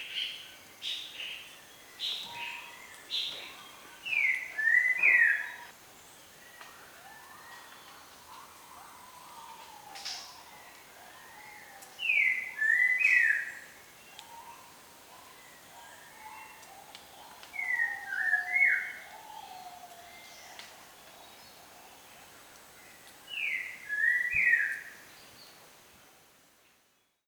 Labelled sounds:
Abbott's Babbler (Malacocincla abbotti)